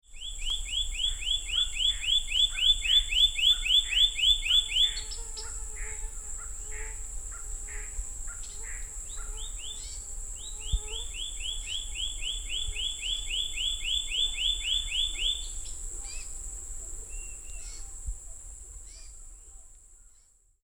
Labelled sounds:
Grey-chested Greenlet (Hylophilus semicinereus)
- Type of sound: song
- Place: Muyuna Lodge, Loreto, Peru
- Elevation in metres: 200
- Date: 2008-09-29 11:00